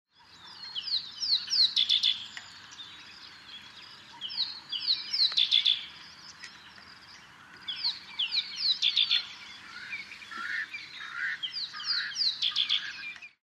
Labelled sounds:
Rattling Cisticola (Cisticola chiniana)